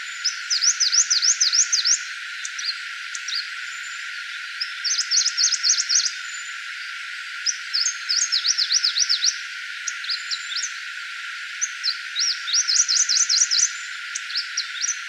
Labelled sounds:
Claudia's Leaf Warbler (Phylloscopus claudiae)
- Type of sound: song